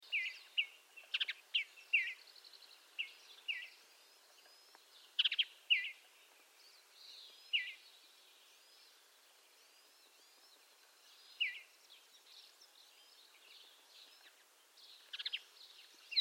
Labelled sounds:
Western Bluebird (Sialia mexicana)
- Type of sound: call
- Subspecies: bairdi
- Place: Hannagan Meadow region, Greenlee County, Arizona, United States
- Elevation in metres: 2600
- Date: 2018-05-31 06:19